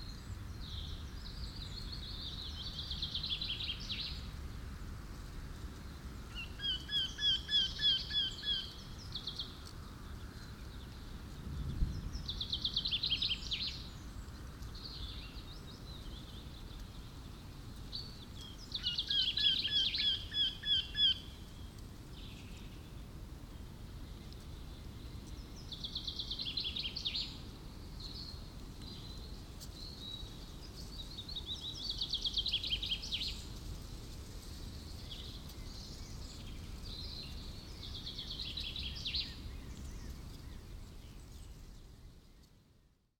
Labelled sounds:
Eurasian Wryneck (Jynx torquilla)
- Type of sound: song